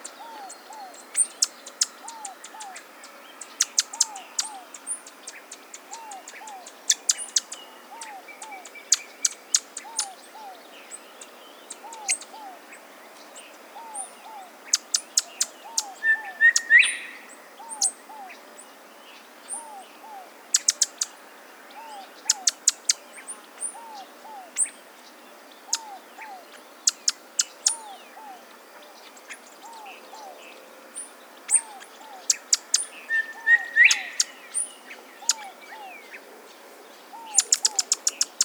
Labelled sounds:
Stripe-headed Sparrow (Peucaea ruficauda)